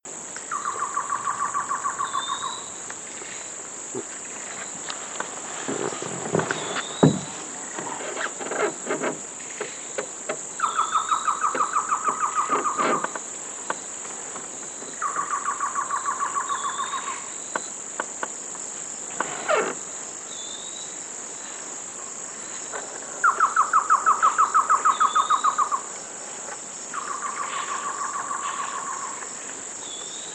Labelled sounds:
Cocha Antshrike (Thamnophilus praecox)
- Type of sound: song
- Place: Sani lodge, Napo, Ecuador
- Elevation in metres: 300
- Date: 2011-11-10 10:30
- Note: Song form a pair in varzea forest after playback. The birds generally moved with 3 m from the ground